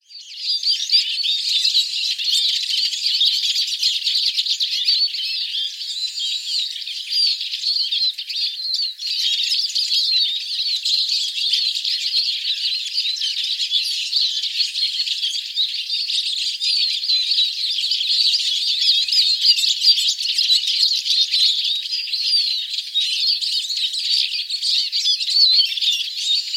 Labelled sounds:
Eurasian Siskin (Spinus spinus)
- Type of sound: song
- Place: Heide-Ruesdorfer Moor, Dithmarschen, Schleswig-Holstein, Germany
- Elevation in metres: 3
- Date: 2012-02-20
- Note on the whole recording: in a alder group in degenerated bog. A lot of birds singing simultaneously. Same group as XC95087 and XC95089. Some parts omitted because of change of the recording direction